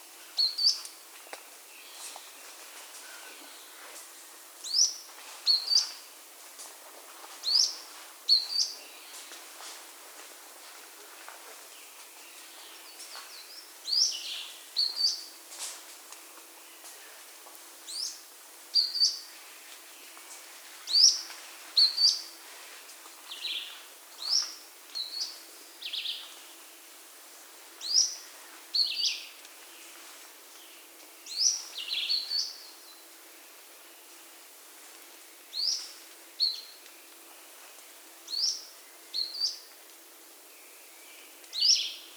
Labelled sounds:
Grey-bellied Spinetail (Synallaxis cinerascens)
- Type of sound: song